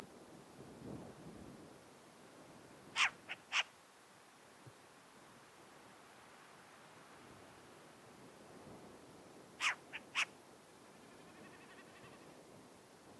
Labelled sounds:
Short-eared Owl (Asio flammeus)
- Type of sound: alarm call
- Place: Eidfjord, Vestland, Norway
- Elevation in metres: 1300
- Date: 2021-06-24 00:00